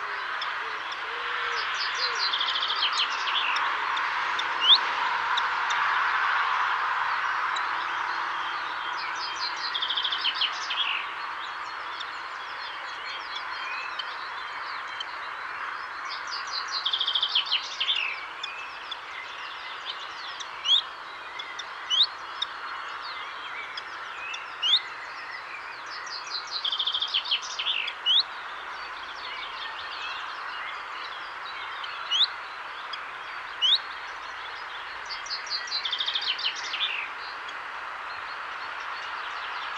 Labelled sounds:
Common Chiffchaff (Phylloscopus collybita)
- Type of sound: call